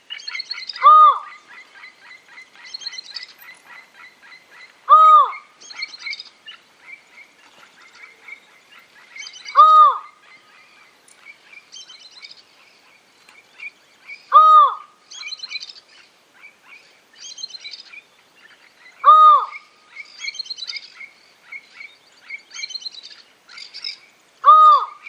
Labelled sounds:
Collared Forest Falcon (Micrastur semitorquatus)
- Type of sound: song
- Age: adult
- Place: Santa Rita do Novo Destino, Goiás, Chácara Jayrson, Brazil
- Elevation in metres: 500
- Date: 2020-07-26 6:34